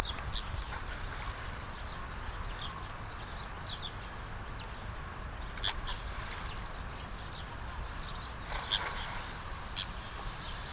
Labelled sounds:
Cabot's Tern (Thalasseus acuflavidus)
- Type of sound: call
- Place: Praia da cigana, Laguna, Santa Catarina, Brazil
- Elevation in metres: 0
- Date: 2015-05-13 11:30